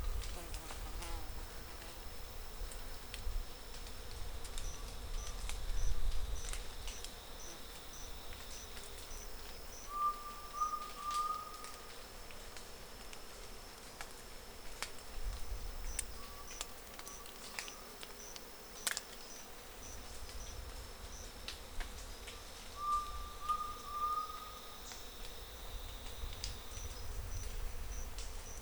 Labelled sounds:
Undulated Tinamou (Crypturellus undulatus)
- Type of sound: song